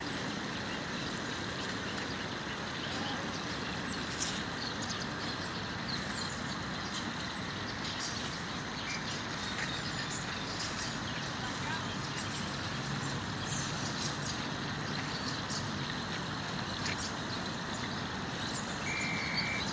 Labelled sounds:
Eurasian Reed Warbler (Acrocephalus scirpaceus)
- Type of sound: song
- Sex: male
- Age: adult
- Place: Kungsholmen, Stockholm Municipality, Stockholms län, Sweden
- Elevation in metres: 30
- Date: 2021-06-22 11:30
- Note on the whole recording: Recording slightly shortened